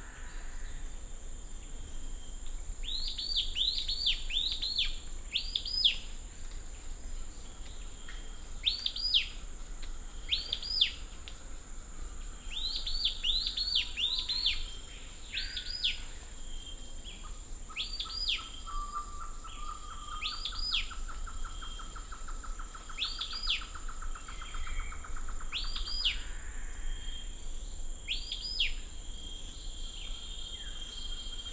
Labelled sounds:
Dot-backed Antbird (Hylophylax punctulatus)